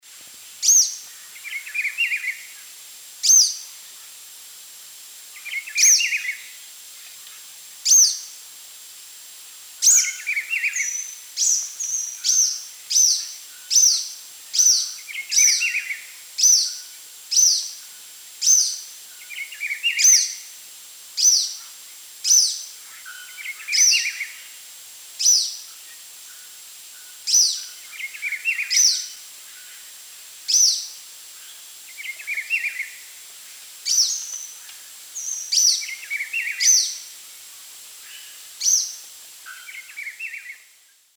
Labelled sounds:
Social Flycatcher (Myiozetetes similis)
- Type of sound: call
- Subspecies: pallidiventris
- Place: Road to Remanso, Lençóis, Chapada Diamantina, BA, Brazil
- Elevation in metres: 400
- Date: 1997-07-22 08:26